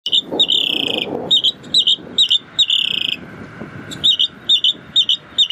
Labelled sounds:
Plumbeous Rail (Pardirallus sanguinolentus)
- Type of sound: song
- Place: Curitiba, PR, Brazil
- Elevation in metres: 950
- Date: 2017-11-07 17:21